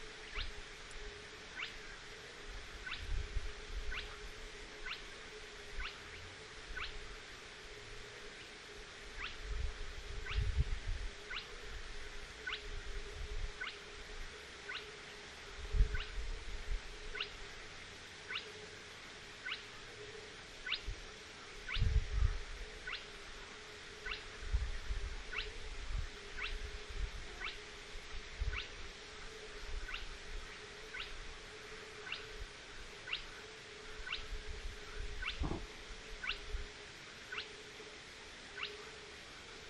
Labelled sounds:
Spotted Crake (Porzana porzana)
- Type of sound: song